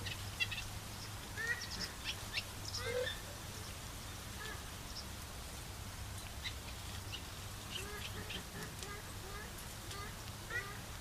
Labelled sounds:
Western Swamphen (Porphyrio porphyrio)
- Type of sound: call